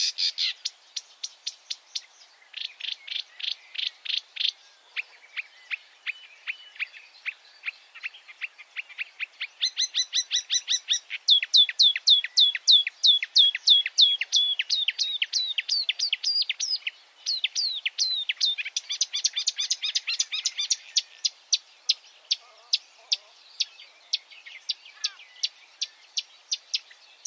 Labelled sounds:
Marsh Warbler (Acrocephalus palustris)
- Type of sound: song